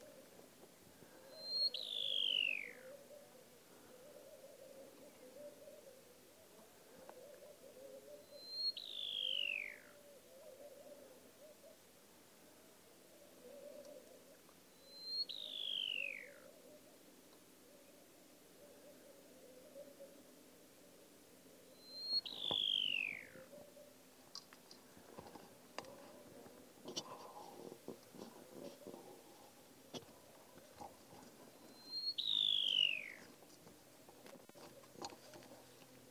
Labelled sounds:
African Rock Pipit (Anthus crenatus)
- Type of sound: song